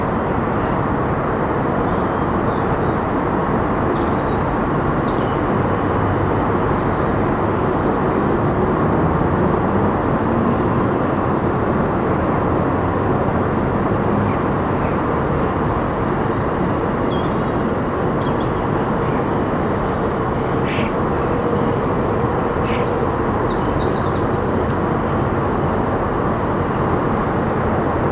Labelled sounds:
Goldcrest (Regulus regulus)
- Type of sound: call
- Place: Great Britain (near Shirley), West Midlands, England, United Kingdom
- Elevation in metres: 130
- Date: 2021-09-22 07:00
- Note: +12 gain applied to recording made in a suburban garden